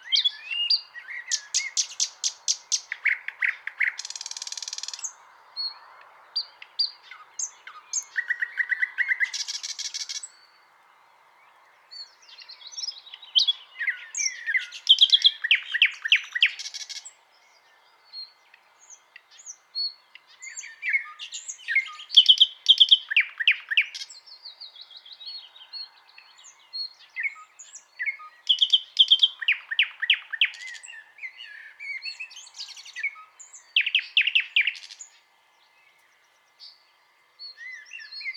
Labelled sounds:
Thrush Nightingale (Luscinia luscinia)